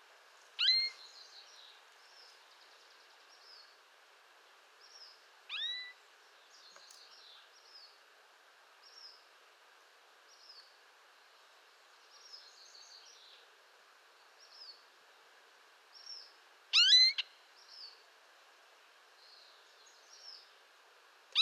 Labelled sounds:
Eared Quetzal (Euptilotis neoxenus)